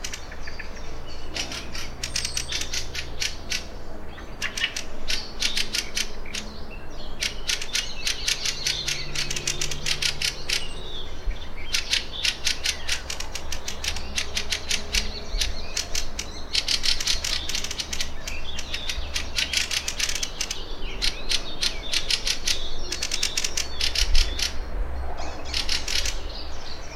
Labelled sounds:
Fieldfare (Turdus pilaris)